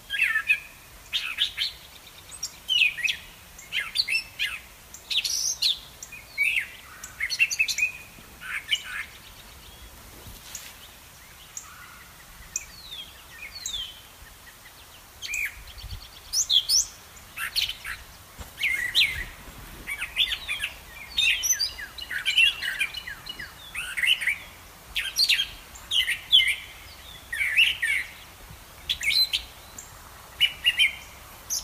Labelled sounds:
Brown Thrasher (Toxostoma rufum)
- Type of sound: song